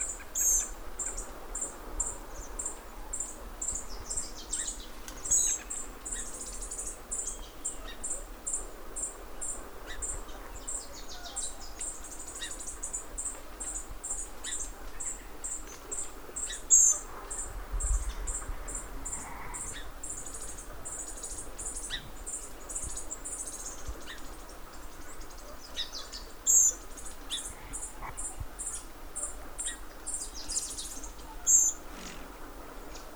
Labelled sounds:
Song Sparrow (Melospiza melodia)
- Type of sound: call